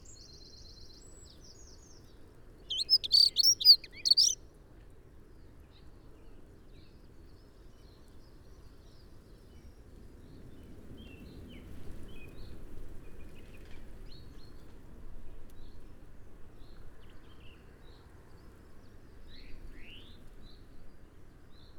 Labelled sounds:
Dunnock (Prunella modularis)
- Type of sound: song
- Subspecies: occidentalis
- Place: Ryedale District (near Helperthorpe), North Yorkshire, England, United Kingdom
- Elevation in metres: 80
- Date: 2019-03-03 06:26